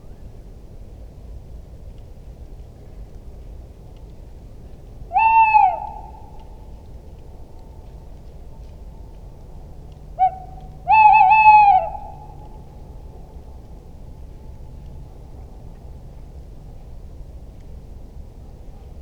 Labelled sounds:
Tawny Owl (Strix aluco)
- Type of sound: song